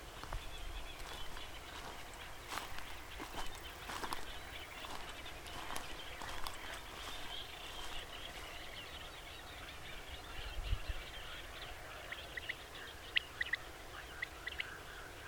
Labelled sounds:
Common Quail (Coturnix coturnix)
- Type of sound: song night